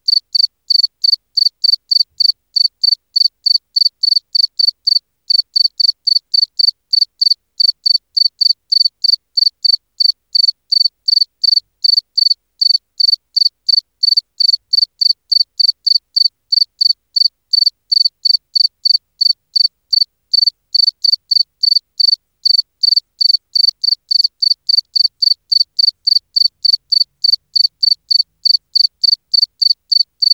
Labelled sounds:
Two-spotted Cricket (Gryllus bimaculatus)
- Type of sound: calling song
- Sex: male
- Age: adult
- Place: from pet shop, Netherlands
- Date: 1993-02-05
- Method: studio recording
- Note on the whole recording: snel roepen, klep studio dicht, 90gr., 19,5°C